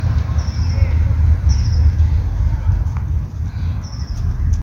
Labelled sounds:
Dunnock (Prunella modularis)
- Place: Arrondissement Brussel-Hoofdstad (near Schaarbeek), Brussel, Belgium
- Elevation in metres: 40
- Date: 2022-10-10 11:00